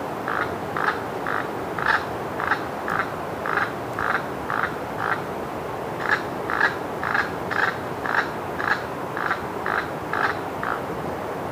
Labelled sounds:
Yellow-browed Toucanet (Aulacorhynchus huallagae)
- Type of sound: song